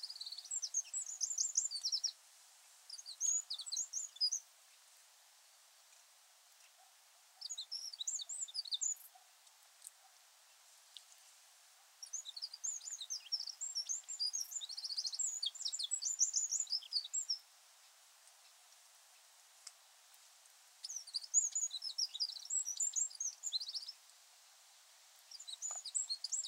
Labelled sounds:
Eurasian Wren (Troglodytes troglodytes)